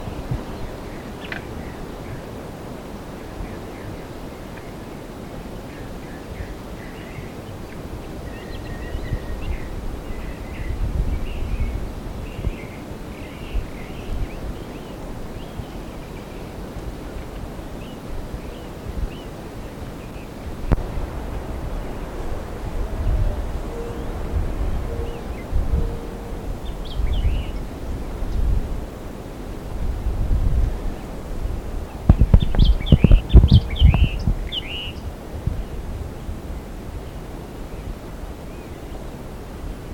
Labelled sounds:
White-eyed Vireo (Vireo griseus)
- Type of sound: song
- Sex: male
- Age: adult
- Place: Brownsville, Cameron County, Texas, United States
- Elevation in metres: 0
- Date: 1999-04-11 10:30
- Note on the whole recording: Class field trip recordings